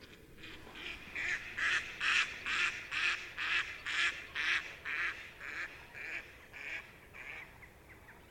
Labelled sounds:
Gadwall (Mareca strepera)
- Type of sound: flight call
- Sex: female, male
- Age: adult
- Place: Arrondissement de Mons (near Hensies), Hainaut, Wallonia, Belgium
- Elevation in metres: 20
- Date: 2021-03-09 10:00
- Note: 1 couple in flight